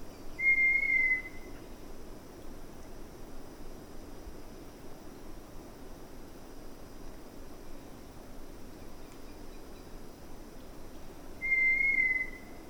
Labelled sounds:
Little Tinamou (Crypturellus soui)
- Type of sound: song